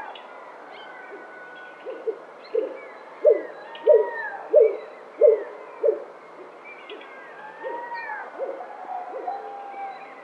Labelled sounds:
Mottled Owl (Strix virgata)